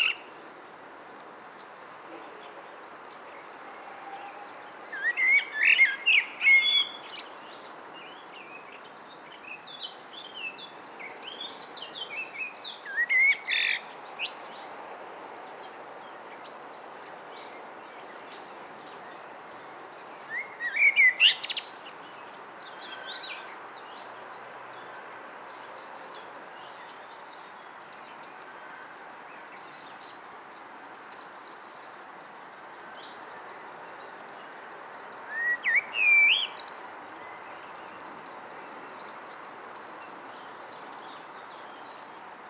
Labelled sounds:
Common Blackbird (Turdus merula)
- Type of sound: song